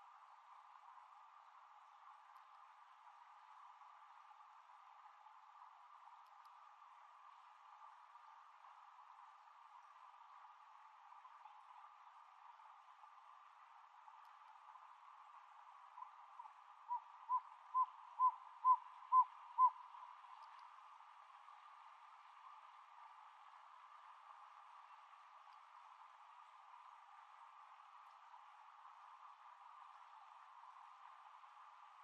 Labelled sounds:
Mountain Pygmy Owl (Glaucidium gnoma)
- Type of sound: song